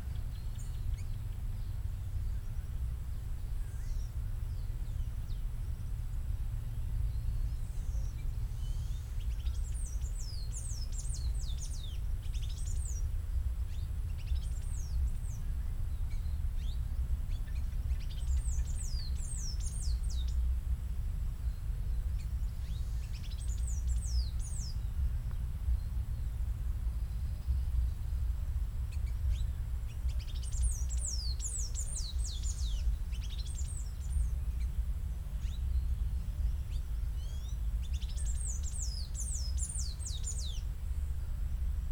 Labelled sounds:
Palm Tanager (Thraupis palmarum)
- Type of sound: song